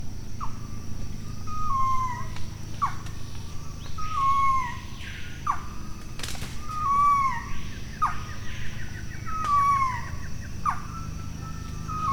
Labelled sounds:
Pavonine Quetzal (Pharomachrus pavoninus)
- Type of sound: song
- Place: Peru
- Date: 2007-11-16
- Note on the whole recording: track T1543